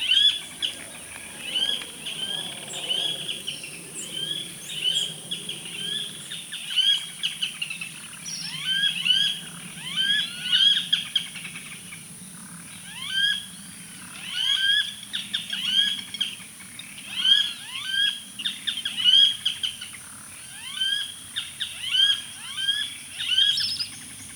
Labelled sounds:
Blackish Rail (Pardirallus nigricans)
- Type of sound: call